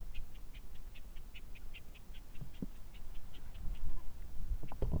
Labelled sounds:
Common Snipe (Gallinago gallinago)
- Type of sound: drumming, song
- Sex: male
- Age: adult
- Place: Lagoa da Rosada, Portugal
- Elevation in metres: 950
- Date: 2023-03-30 17:02